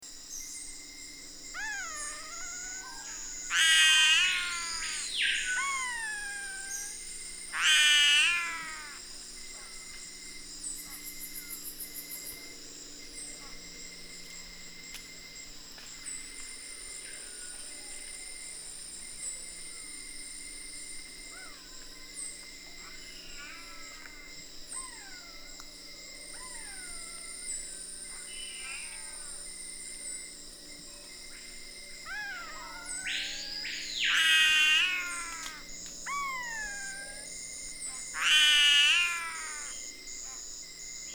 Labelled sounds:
Great Jacamar (Jacamerops aureus)
- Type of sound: call
- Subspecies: aureus
- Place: Mitu, Vaupes, Colombia
- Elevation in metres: 190
- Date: 2011-06-09 14:40
- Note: calls from one of a pair in response to playback